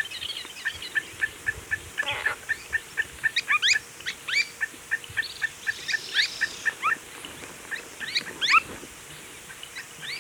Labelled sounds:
Blackish Tapaculo (Scytalopus latrans)